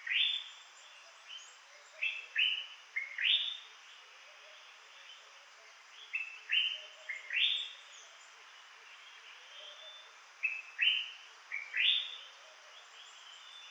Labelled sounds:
Common Bulbul (Pycnonotus barbatus)
- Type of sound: song